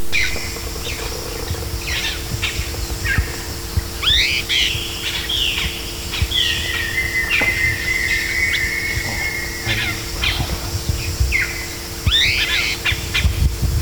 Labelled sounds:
Lesser Kiskadee (Philohydor lictor)
- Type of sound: song
- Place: Kapawi Lodge, 170km SE Puyo, Pastaza Province, Ecuador
- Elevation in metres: 260
- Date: 2001-04-08 12:00